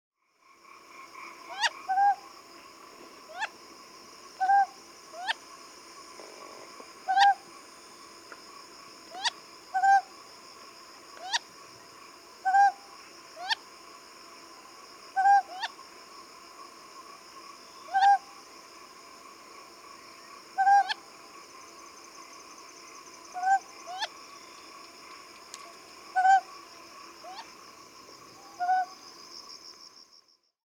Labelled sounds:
Ryukyu Scops Owl (Otus elegans)
- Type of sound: call, song
- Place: Banna Park, Ishigaki-jima, Japan
- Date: 2015-05-26 4:30